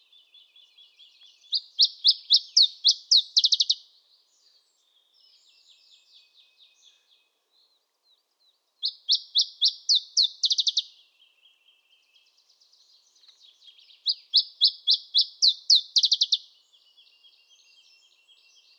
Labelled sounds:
Iberian Chiffchaff (Phylloscopus ibericus)
- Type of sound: song